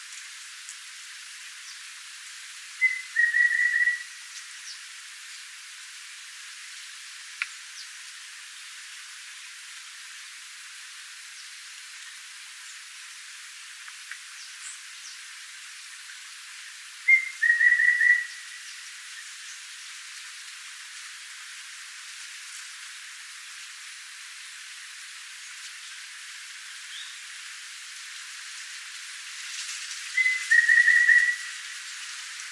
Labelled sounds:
Bay Antpitta (Grallaria capitalis)
- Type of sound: song
- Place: Bosque Shollet, Villa Rica-Oxapampa Road, Pasco, Peru
- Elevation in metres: 2400
- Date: 2015-06-06 15:30